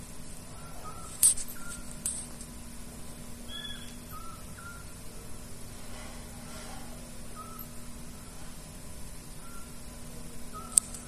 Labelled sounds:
Eurasian Scops Owl (Otus scops)
- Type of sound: alarm call, song
- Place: Abay, Spain
- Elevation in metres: 800
- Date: 2022-05-05 21:30
- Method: in the hand